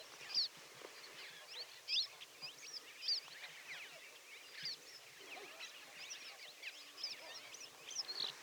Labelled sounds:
Western Yellow Wagtail (Motacilla flava)
- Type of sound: flight call
- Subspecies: leucocephala
- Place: Durgun, Khovd, Mongolia
- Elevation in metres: 1200
- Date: 2022-09-03 09:00